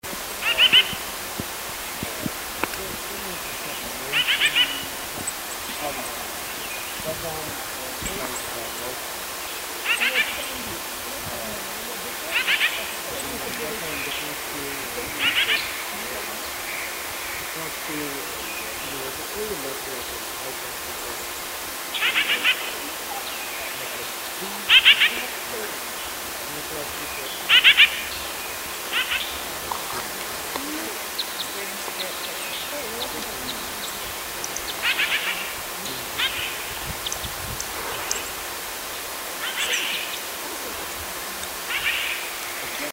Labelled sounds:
White-winged Grosbeak (Mycerobas carnipes)
- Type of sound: call
- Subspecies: carnipes
- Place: Tobacco field below Chele La, Bhutan
- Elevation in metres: 3600
- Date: 2012-11-04 10:30
- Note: There were several birds coming down to the tobacco drying barn to feed on seeds then heading back up into the firs. Tripreports/Bhutan%20Nov%202012.pdf